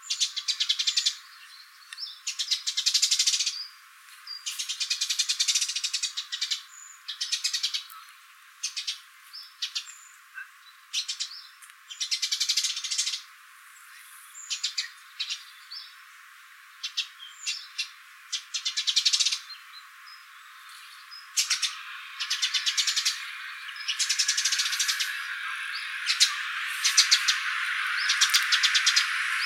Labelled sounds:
Eurasian Tree Sparrow (Passer montanus)
- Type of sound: call